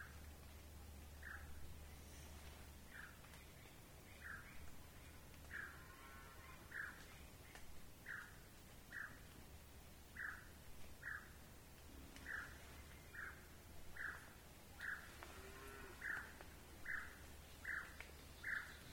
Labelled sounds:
Tawny-breasted Tinamou (Nothocercus julius)
- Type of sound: song